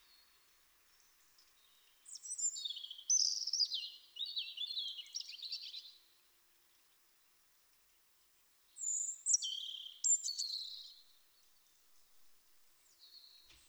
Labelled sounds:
European Robin (Erithacus rubecula)